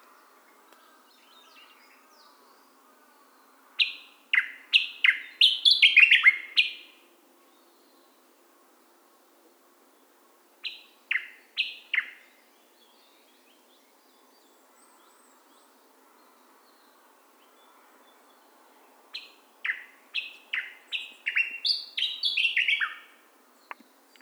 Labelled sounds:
Sakhalin Grasshopper Warbler (Helopsaltes amnicola)
- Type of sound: song